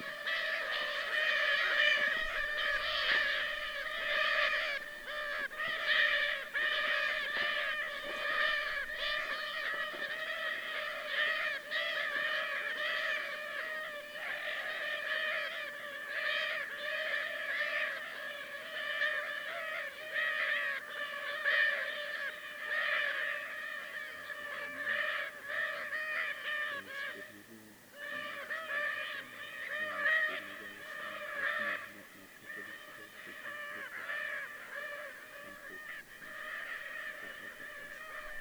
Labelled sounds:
Lear's Macaw (Anodorhynchus leari)
- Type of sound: call